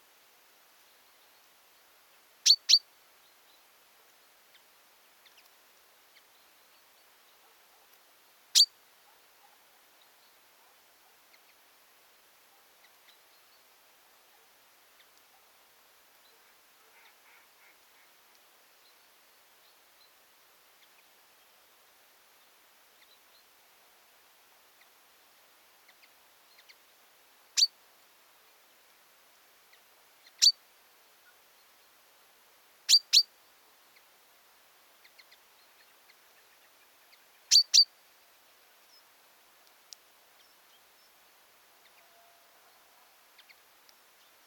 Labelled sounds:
Common Chaffinch (Fringilla coelebs)
- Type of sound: call